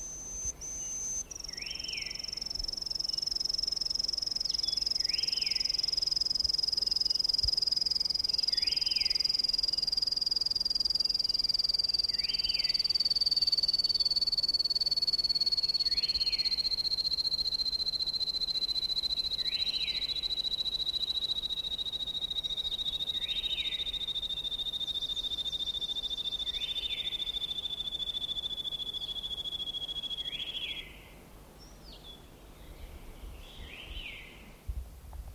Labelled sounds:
Yellow-bellied Bush Warbler (Horornis acanthizoides)
- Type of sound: song